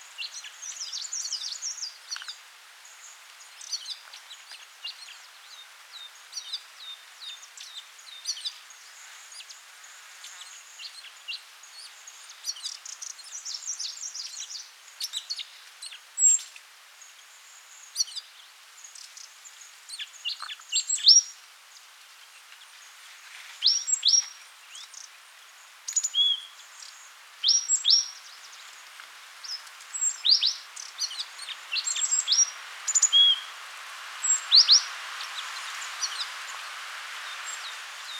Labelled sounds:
Green-backed Tit (Parus monticolus)